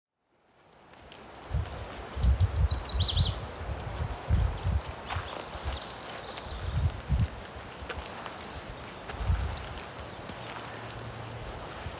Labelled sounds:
Lazuli Bunting (Passerina amoena)
- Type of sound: call, song
- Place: Hewlett Gulch, Larimer Cty, Colorado, United States
- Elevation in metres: 1700
- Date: 2022-07-11 8:42